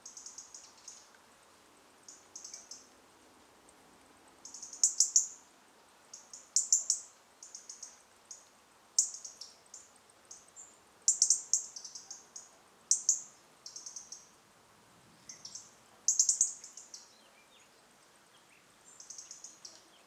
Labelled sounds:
European Robin (Erithacus rubecula)
- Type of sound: call